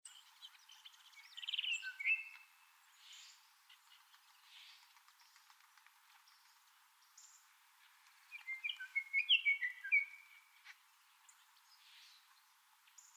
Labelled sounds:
Scott's Oriole (Icterus parisorum)
- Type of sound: call, song
- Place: Silver Creek, Cave Creek Canyon, Cochise County, Arizona, United States
- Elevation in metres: 1500
- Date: 2010-09-28 07:46